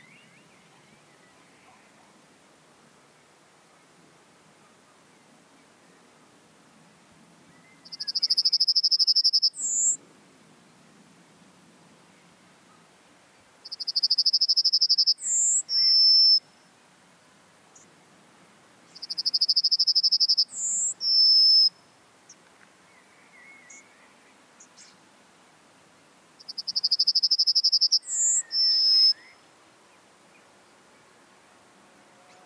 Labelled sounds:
Yellowhammer (Emberiza citrinella)